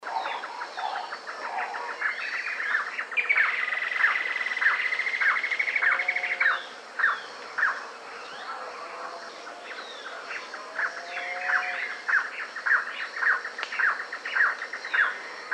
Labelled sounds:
Mato Grosso Antbird (Cercomacra melanaria)
- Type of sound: alarm call, duet, song
- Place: Rio Pixaim, Poconé, Mato Grosso, Brazil
- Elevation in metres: 120
- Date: 2004-07-10 7:45
- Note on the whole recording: DCB 477-1